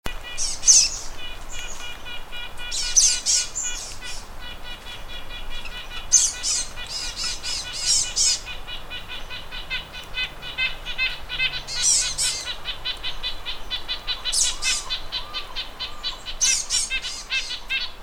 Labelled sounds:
Red-breasted Nuthatch (Sitta canadensis)
- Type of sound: call, mechanical scrape notes
- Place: Rocky Point Bird Observatory, Metchosin, Vancouver Island, BC, Canada
- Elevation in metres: 10
- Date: 2012-09-01 09:24